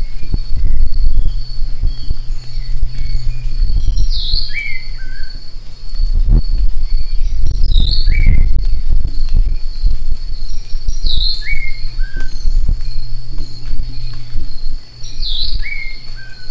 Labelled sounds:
White-breasted Wood Wren (Henicorhina leucosticta)
- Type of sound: song